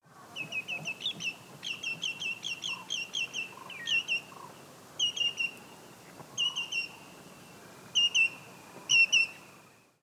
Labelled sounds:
Common Greenshank (Tringa nebularia)
- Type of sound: call
- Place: Yumurtalık Lagünleri Milli Parkı (Halep çamı ormanı), Adana, Turkey
- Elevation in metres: 0
- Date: 2020-12-13 17:55
- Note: High-pass filtered (500Hz, 6dB). d100 + clippy em272 stereo